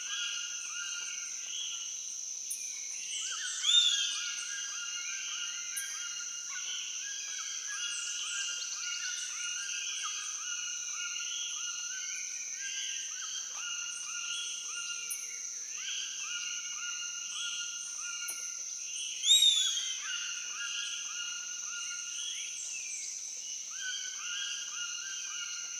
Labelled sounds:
White Hawk (Pseudastur albicollis)
- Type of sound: song